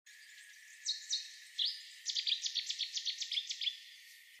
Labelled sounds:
Cetti's Warbler (Cettia cetti)
- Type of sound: song
- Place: parque del alamillo, sevilla, andalucía, Spain
- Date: 2015-03-14